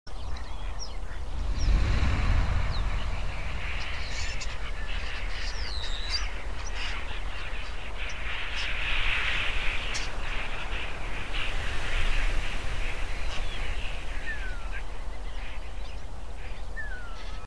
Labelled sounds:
Spotless Starling (Sturnus unicolor)
- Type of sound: flight call
- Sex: male
- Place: espartinas, sevilla, andalucía, Spain
- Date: 2017-03-18